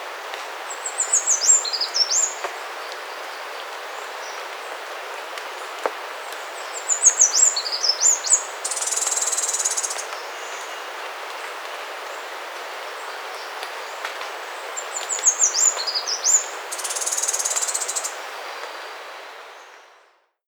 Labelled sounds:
Choco Vireo (Vireo masteri)
- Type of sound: call, song
- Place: Amagusa Reserve Pichincha, Ecuador
- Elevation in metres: 1300
- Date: 2017-09-25 07:00